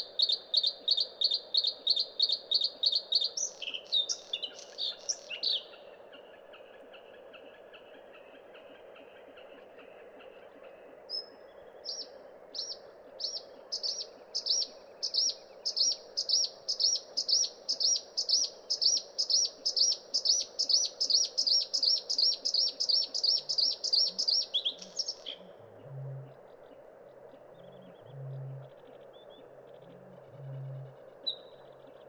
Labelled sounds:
Bluethroat (Luscinia svecica)
- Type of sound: song